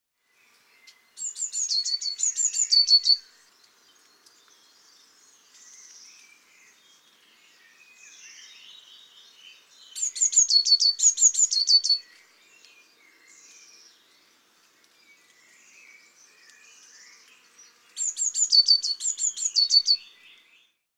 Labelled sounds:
Great Tit (Parus major)
- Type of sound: call
- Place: São Lourenço, Setúbal, Setúbal, Portugal
- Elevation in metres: 320
- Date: 2018-05-02 10:30